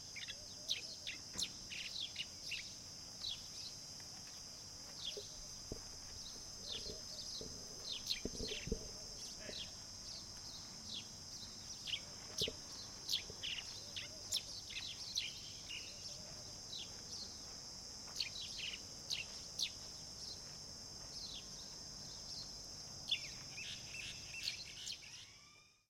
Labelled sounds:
Yellow-throated Sparrow (Gymnoris xanthocollis)
- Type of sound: song